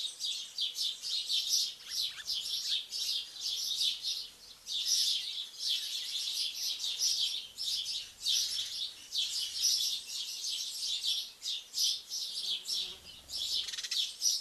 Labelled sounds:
House Sparrow (Passer domesticus)